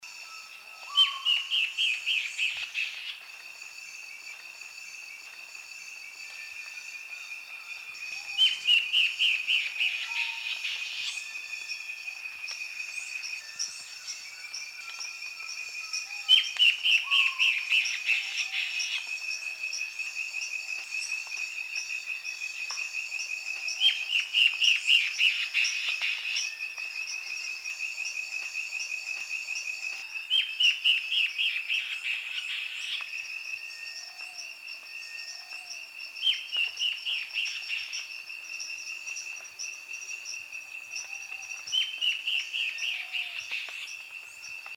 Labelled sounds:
Yellow-breasted Warbling Antbird (Hypocnemis subflava)
- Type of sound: song
- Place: Rio Chandless, Parque Estadual Chandless, Manoel Urbano, Acre, Brazil
- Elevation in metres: 200
- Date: 2008-02-18 6:40